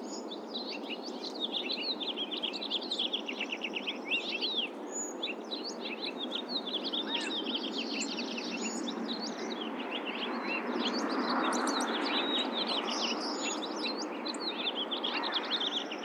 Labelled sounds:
California Quail (Callipepla californica)
- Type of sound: call